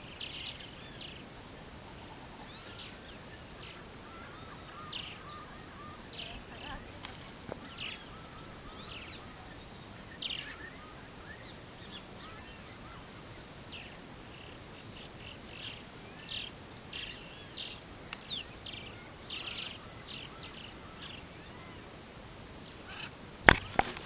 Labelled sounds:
Grey-breasted Martin (Progne chalybea)
- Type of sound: song